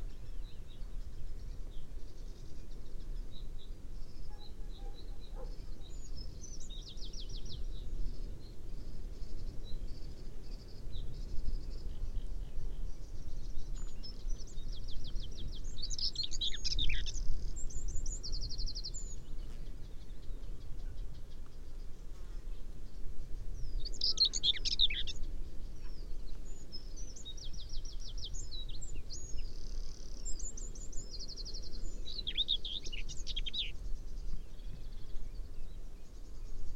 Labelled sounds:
Common Whitethroat (Curruca communis)